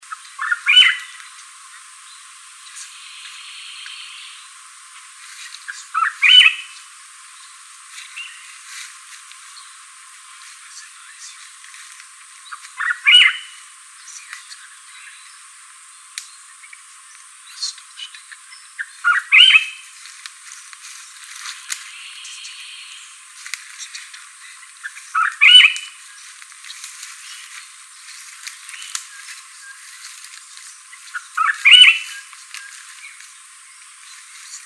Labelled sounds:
Black-browed Greenbul (Arizelocichla fusciceps)
- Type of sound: song
- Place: Chowo Forest patch, Nyika NP, Malawi
- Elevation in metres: 2200
- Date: 2017-12-03 10:00